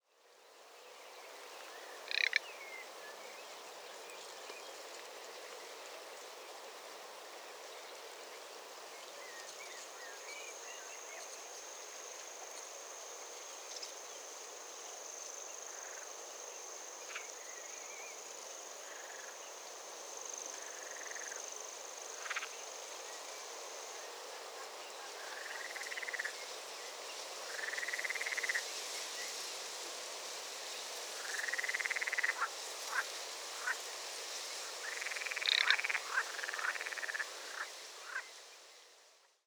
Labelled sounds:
Garganey (Spatula querquedula)
- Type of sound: song
- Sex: male
- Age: adult
- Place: Arrondissement de Lisieux (near Canapville), Calvados, Normandy, France
- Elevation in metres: 0
- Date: 2023-05-30 21:52
- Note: Two songs